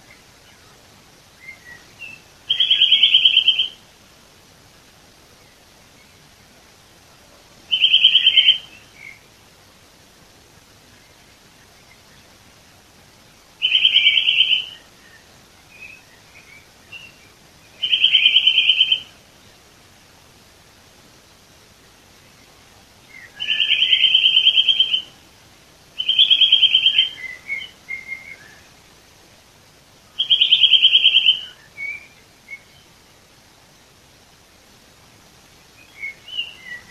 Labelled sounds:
Eurasian Nuthatch (Sitta europaea)
- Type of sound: song